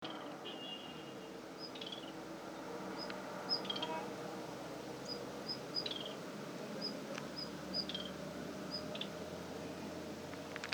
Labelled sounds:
Golden Bush Robin (Tarsiger chrysaeus)
- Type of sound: call
- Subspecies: chrysaeus
- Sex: male
- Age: adult
- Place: Pangolakha WLS, East Sikkim, Sikkim, India
- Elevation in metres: 3700
- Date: 2021-03-22 07:25